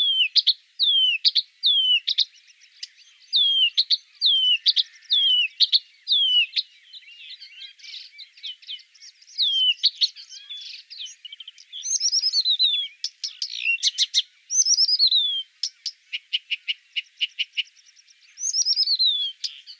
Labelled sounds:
Blyth's Reed Warbler (Acrocephalus dumetorum)
- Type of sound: song